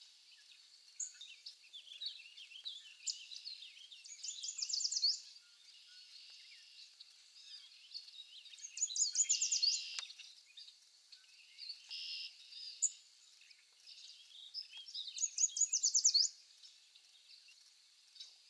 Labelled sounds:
American Yellow Warbler (Setophaga aestiva)